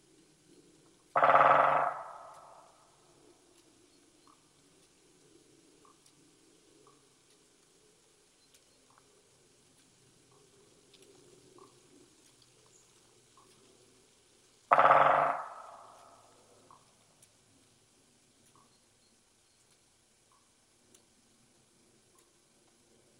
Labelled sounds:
Great Spotted Woodpecker (Dendrocopos major)